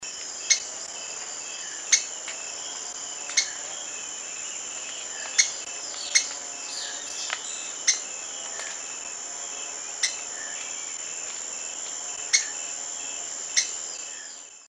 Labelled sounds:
Helmeted Pygmy Tyrant (Lophotriccus galeatus)
- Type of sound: Call
- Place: São Gabriel da Cachoeira, Amazonas, Brazil
- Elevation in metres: 70
- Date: 1998-12-18 10:10
- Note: Left bank of rio Negro. Terra firme forest. My notes were: 'small tyrannulet - bill slightly broad - base of bill pale, rest dark - head brown, a little bit bushy - back olive brown - no wingbars - below off white, slightly clouded on breast and becoming yellower on abdomen'